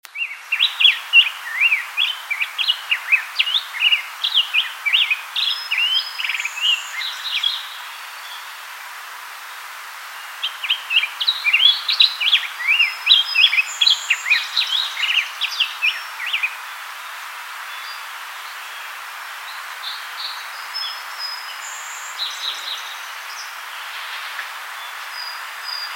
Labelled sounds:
Black-headed Grosbeak (Pheucticus melanocephalus)
- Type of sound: song
- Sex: male
- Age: adult
- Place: 2310 North Wygant Street, North Portland, Multnomah County, Oregon, United States
- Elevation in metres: 60
- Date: 2019-05-05 09:53